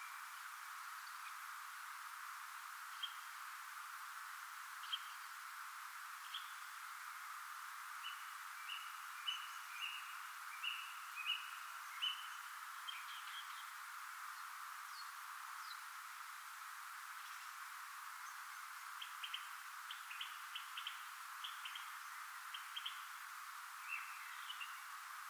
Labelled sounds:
Song Thrush (Turdus philomelos)
- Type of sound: song